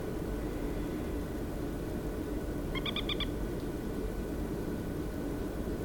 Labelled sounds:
Common Moorhen (Gallinula chloropus)
- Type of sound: nocturnal flight call
- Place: Uppsala, Uppsala, Uppsala län, Sweden
- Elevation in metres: 30
- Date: 2022-04-25 22:58
- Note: Nocmig in suburban Uppsala